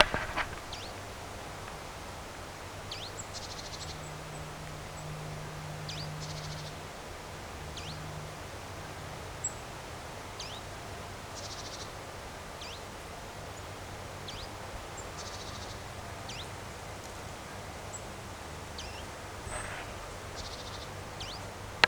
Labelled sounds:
Pallas's Leaf Warbler (Phylloscopus proregulus)
- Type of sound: call
- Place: Hel, Powiat pucki, Pomorskie, Poland
- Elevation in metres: 0
- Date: 2020-11-03 14:00